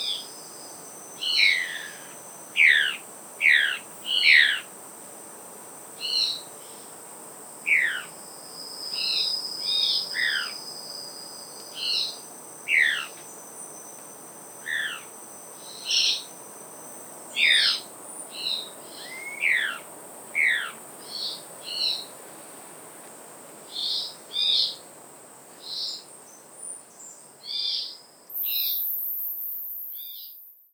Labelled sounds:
Bicolored Antbird (Gymnopithys bicolor)